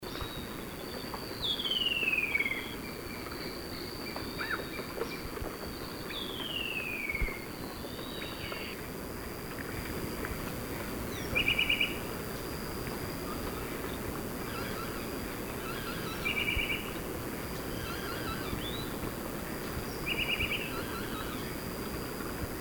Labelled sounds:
White-breasted Wood Wren (Henicorhina leucosticta)
- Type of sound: call, song
- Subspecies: hauxwelli
- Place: Napo: Narupa, Ecuador
- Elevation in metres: 1200
- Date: 1990-10-19